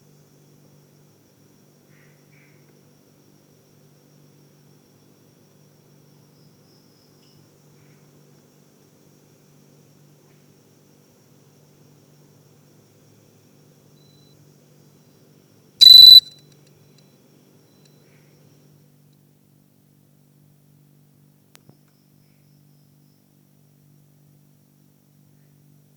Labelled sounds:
Trellius helverseni